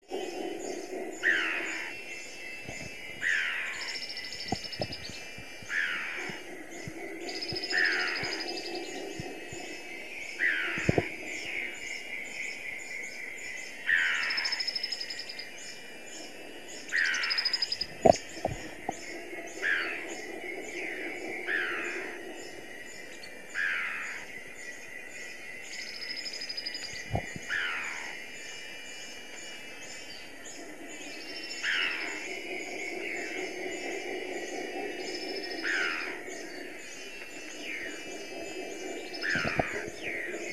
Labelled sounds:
Bicolored Antbird (Gymnopithys bicolor)
- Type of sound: call
- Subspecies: bicolor
- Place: Pipeline Road, Colon, Panama
- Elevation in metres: 100
- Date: 2010-03-02